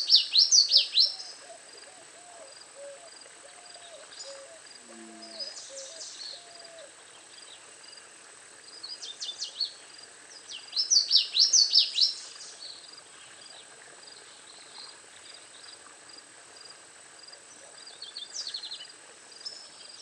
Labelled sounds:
Common Yellowthroat (Geothlypis trichas)
- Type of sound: song